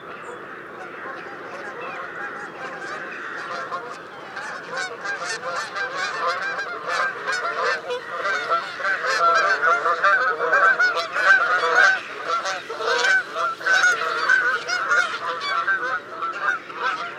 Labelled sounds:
Canada Goose (Branta canadensis)
- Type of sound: call
- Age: adult
- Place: Golden Gates Lakes (near Stanford-le-Hope), Thurrock, England, United Kingdom
- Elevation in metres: 0
- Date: 2023-09-28 08:55
- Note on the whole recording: Some on the water, with some coming in to land on the water. At least 20 birds